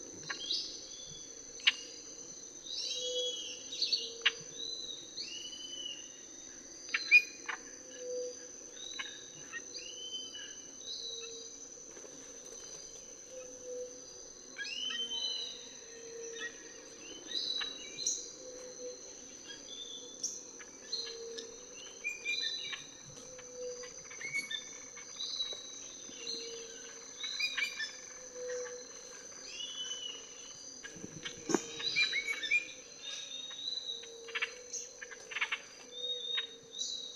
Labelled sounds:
Velvet-fronted Grackle (Lampropsar tanagrinus)